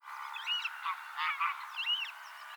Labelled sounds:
Western Marsh Harrier (Circus aeruginosus)
- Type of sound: call
- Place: Giessen (near Hungen), Giessen, Hessen, Germany
- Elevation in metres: 130
- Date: 2022-05-01 11:30